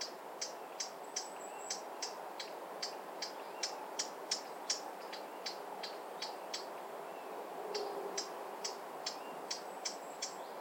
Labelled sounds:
Eurasian Blackcap (Sylvia atricapilla)